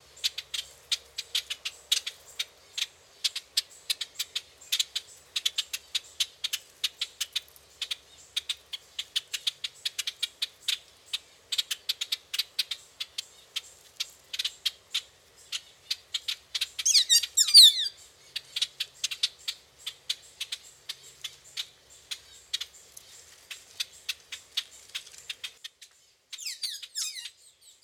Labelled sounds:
Carib Grackle (Quiscalus lugubris)
- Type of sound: alarm call
- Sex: male
- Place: Castries, St Lucia
- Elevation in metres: 20
- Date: 2005-07-12 11:30
- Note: alarm group 10 males to presence of recordist